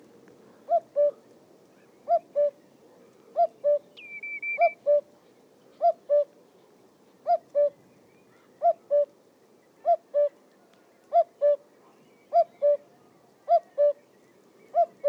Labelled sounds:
Common Cuckoo (Cuculus canorus)
- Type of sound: song
- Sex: male
- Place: Arrondissement des Sables-d'Olonne (near La Barre-de-Monts), Vendée, Pays de la Loire, La Petite Taillée, France
- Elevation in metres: 0
- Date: 2021-04-18 18:50